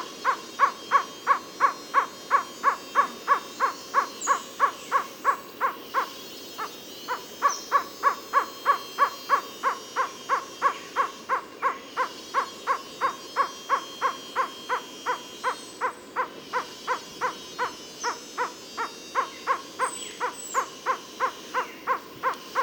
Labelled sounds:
Slaty-tailed Trogon (Trogon massena)
- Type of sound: song